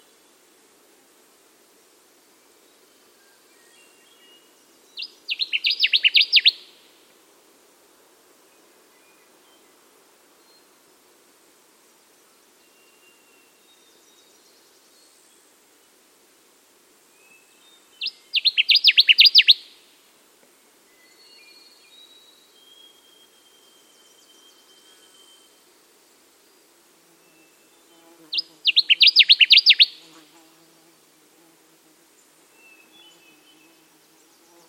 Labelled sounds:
Connecticut Warbler (Oporornis agilis)
- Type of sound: song
- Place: Forest Road 3344, Hiawatha National Forest (near Eckerman), Chippewa, Michigan, United States
- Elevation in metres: 267
- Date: 2013-06-25 10:34
- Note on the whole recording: Bird singing from about 10m up in evergreen in bog with evergreen forest. Not seen. Filtered below 500 Hz